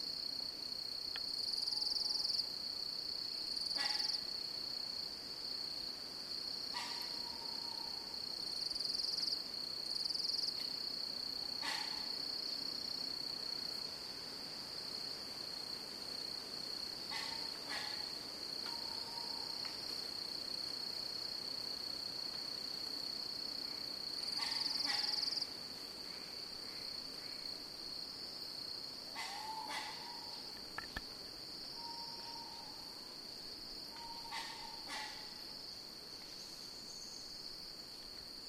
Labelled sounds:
Halmahera Paradise-crow (Lycocorax pyrrhopterus)
- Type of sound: call
- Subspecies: morotensis
- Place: Jalan Logging Besar, East Morotai, Morotai Island, North Maluku, Indonesia
- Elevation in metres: 800
- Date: 2014-07-02 13:37
- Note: Calls of 2 birds, presumably responding to each other. Perhaps alarm calls in response to my approach